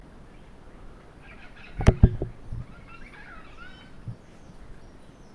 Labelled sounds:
Scaly-naped Amazon (Amazona mercenarius)
- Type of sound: call
- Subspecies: mercenarius
- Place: Reserva Tapichalaca, Sendero Jocotoco (stakeout), Zamora Chinchipe, Ecuador
- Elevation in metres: 2600
- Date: 2020-02-06 07:07